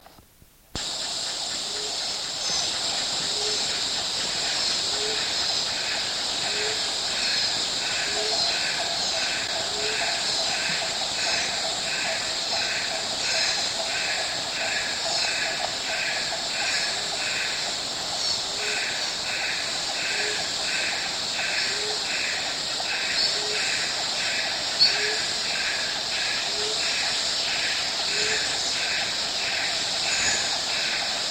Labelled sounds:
Common Emerald Dove (Chalcophaps indica)
- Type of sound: song
- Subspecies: indica
- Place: Malaysia Sabah; Danum Valley, Malaysia
- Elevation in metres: 450